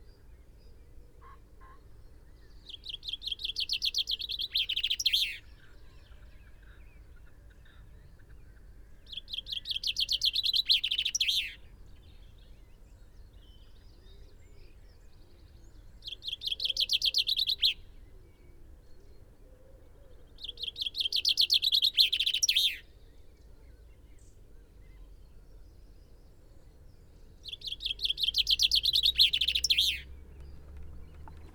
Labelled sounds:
Common Chaffinch (Fringilla coelebs)
- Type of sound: song